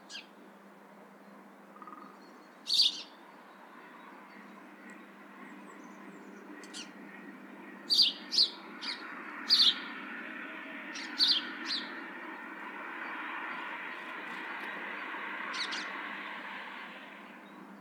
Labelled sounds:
House Sparrow (Passer domesticus)
- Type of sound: call